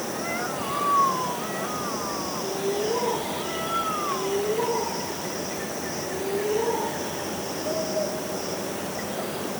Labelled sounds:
Mottled Wood Owl (Strix ocellata)
- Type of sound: call, duet
- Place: Ghasaula, Bharatpur, Rajasthan, India
- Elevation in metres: 180
- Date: 1986-02-14 18:30
- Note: Inundated forest part of Keoladeo Ghana reserve